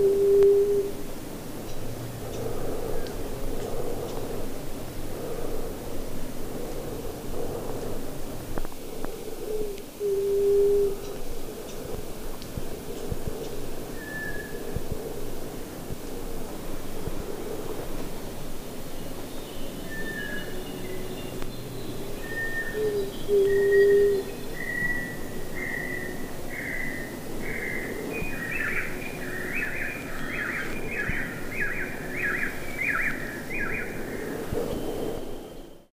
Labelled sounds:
Singing Quail (Dactylortyx thoracicus)
- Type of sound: song